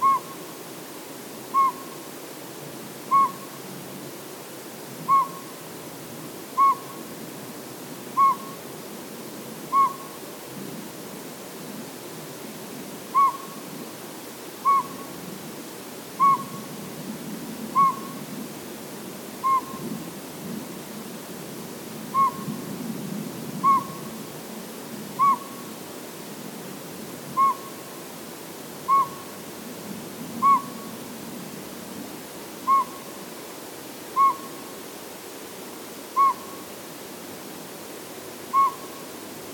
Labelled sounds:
Northern Pygmy Owl (Glaucidium californicum)
- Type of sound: call